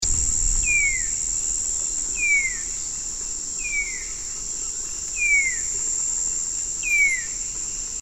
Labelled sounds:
Slaty-capped Shrike-Vireo (Vireolanius leucotis)
- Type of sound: song
- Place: Parque Nacional da Amazônia, Brazil
- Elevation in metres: 90
- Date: 2000-09-05 08:19
- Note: Beside Rodovia Transamazônica in terra firme forest